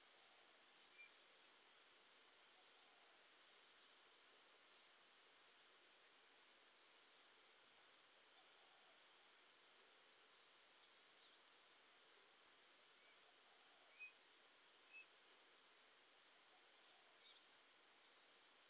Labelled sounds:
Pied Falconet (Microhierax melanoleucos)